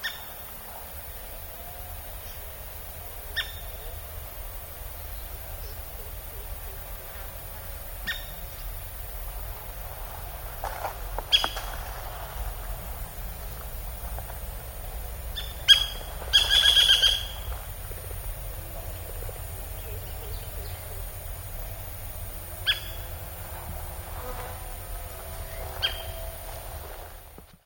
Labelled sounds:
Streak-throated Woodpecker (Picus xanthopygaeus)
- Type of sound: call